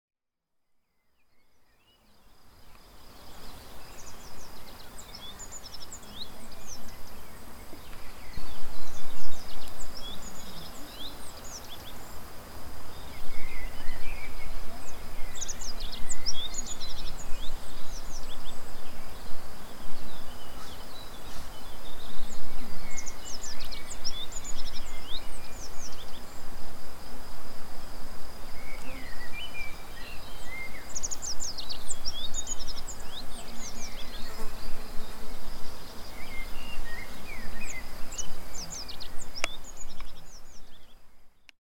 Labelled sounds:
Rock Bunting (Emberiza cia)
- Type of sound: song
- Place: Valleraugue, Gard, Occitanie, France
- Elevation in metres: 700
- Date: 2017-05-24 17:30